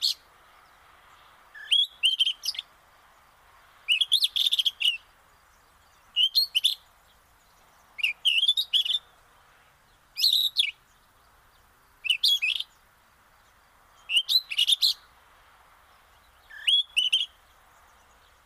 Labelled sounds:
Rufous-tailed Scrub Robin (Cercotrichas galactotes)
- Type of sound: song